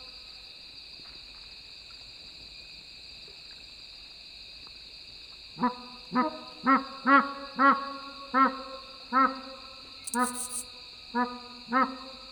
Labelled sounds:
Magpie Goose (Anseranas semipalmata)
- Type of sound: call